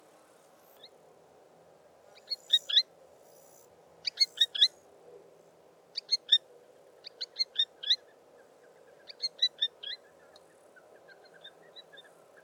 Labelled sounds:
Quailfinch (Ortygospiza atricollis)
- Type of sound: flight call
- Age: adult
- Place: Blue Crane Route Local Municipality (near Kommadagga), Western District, Eastern Cape, South Africa
- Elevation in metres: 500
- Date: 2021-05-11 11:00
- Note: A small flock of quailfinches flying overhead and one calling in flight over short Karoo type vegetation in late autumn